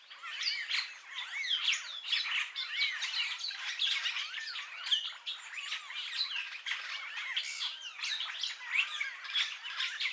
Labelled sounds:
Purple Starling (Lamprotornis purpureus)
- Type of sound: call
- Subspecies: purpureus
- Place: Kedougou (fleuve Gambie), Senegal
- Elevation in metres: 110
- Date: 2018-02-28 15:00
- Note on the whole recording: Small group feeding by the Gambia river; may contain a few Bronze-tailed Starlings. Same group as XC405683